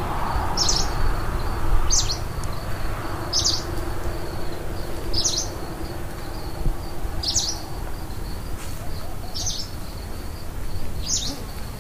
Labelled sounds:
Green Warbler (Phylloscopus nitidus)
- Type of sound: call